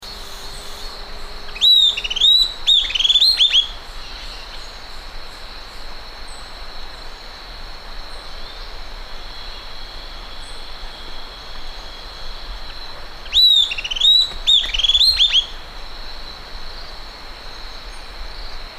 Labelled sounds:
Southern Antpipit (Corythopis delalandi)
- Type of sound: song
- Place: Taquaruçu, Palmas, Tocantins, Brazil
- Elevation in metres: 480
- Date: 2013-09-28 08:05
- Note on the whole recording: recorded in a slope forest near stream